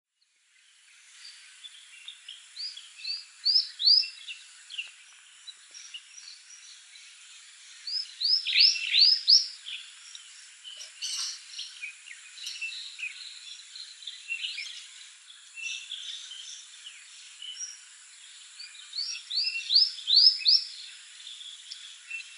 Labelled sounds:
Scarlet Minivet (Pericrocotus speciosus)
- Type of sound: song
- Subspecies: fohkiensis
- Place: Tianzhu Mountain Forest Park, Xiamen, Fujian, China
- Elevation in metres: 60
- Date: 2020-07-31 16:30